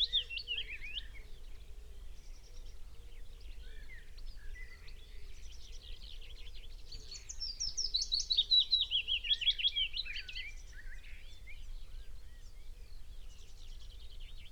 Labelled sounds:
Willow Warbler (Phylloscopus trochilus)
- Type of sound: song